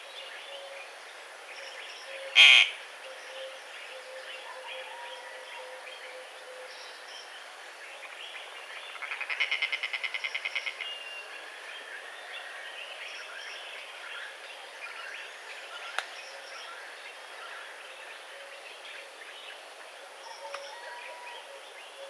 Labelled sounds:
Blue-bellied Roller (Coracias cyanogaster)
- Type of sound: call
- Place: Coagri, Quinhámel, Biombo, Guinea-Bissau
- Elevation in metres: 10
- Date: 2020-02-20 07:30
- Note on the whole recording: Two tpes of calls at 0:02, 0:09 and at 1:00